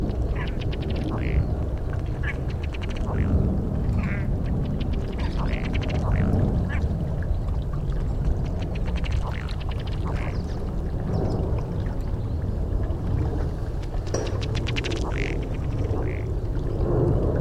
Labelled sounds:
Ruddy Duck (Oxyura jamaicensis)
- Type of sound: call, song
- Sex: female, male
- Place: Nabor Carillo, Estado de México, Mexico
- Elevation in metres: 2200
- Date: 2016-04-10 16:00
- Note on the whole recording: wildtronics, two males and several females